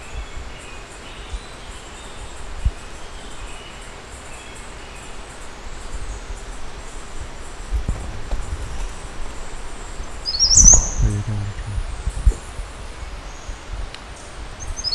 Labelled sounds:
Cabanis's Wren (Cantorchilus modestus)
- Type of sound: call